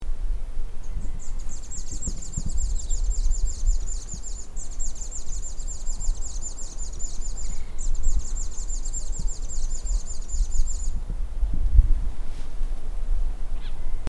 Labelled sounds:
Scrub Tanager (Stilpnia vitriolina)
- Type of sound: song
- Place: Santa Fé de Antioquia, Antioquia, Colombia
- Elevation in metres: 650
- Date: 2017-06-26 09:00
- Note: Same breeding pair as XC436088, but in this case singing only the male. Recording distance was 7 meters